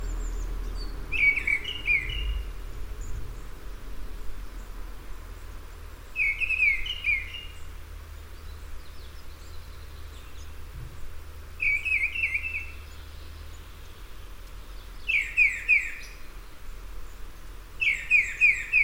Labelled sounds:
Mistle Thrush (Turdus viscivorus)
- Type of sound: song
- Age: adult
- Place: Great Britain (near Quernmore), Lancashire, England, United Kingdom
- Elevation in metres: 100
- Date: 2021-03-06 10:30